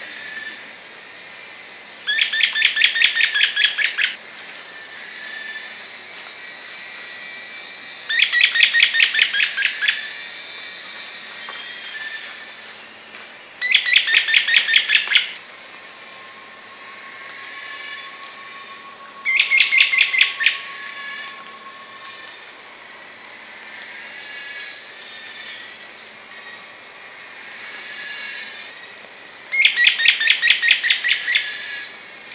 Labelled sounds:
Wied's Tyrant-Manakin (Neopelma aurifrons)
- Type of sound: song?